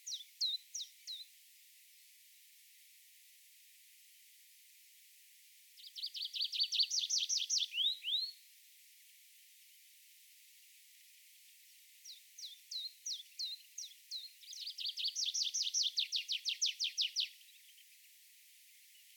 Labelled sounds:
Tree Pipit (Anthus trivialis)